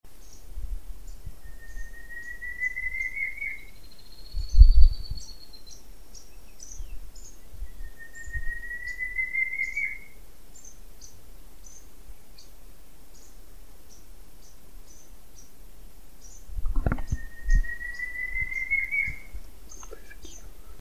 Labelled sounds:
Speckle-breasted Antpitta (Cryptopezus nattereri)
- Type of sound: song
- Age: adult
- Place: Serra da Bocaina, São José do Barreiro, São Paulo, Brazil
- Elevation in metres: 1300
- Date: 2021-09-24 15:43